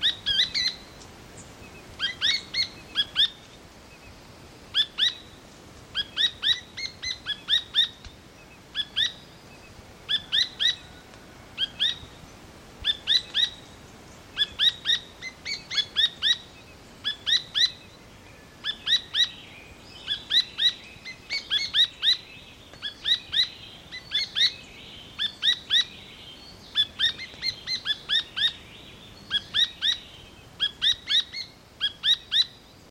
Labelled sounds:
Rufous Spinetail (Synallaxis unirufa)
- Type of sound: song